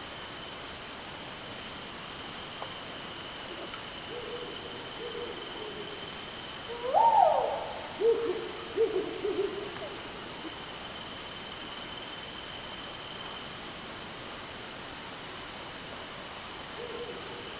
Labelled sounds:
African Wood Owl (Strix woodfordii)
- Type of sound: call